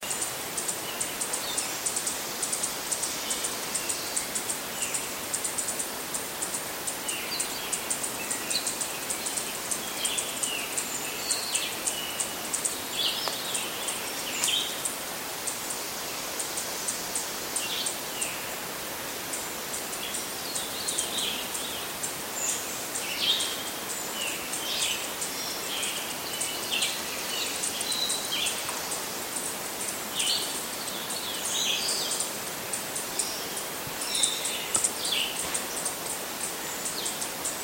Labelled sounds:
Black-and-white Warbler (Mniotilta varia)
- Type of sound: call
- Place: Near Campsite 27, Clarence Fahnestock Memorial SP, New York, United States
- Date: 2013-07-13 12:25